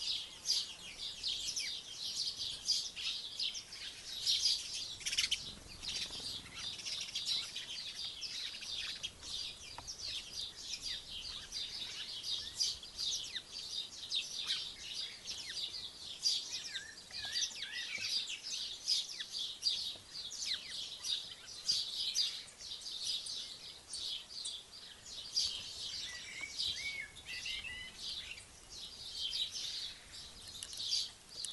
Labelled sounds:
House Sparrow (Passer domesticus)